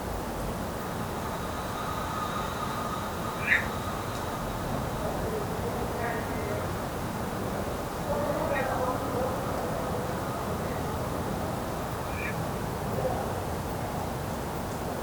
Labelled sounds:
Caspian Tern (Hydroprogne caspia)
- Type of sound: flight call
- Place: tuin Guus, Laplacestraat Amsterdam, Netherlands
- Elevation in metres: 0
- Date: 2018-09-01 22:26
- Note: normalized. permanent night recording in a enclosed urban garden/environment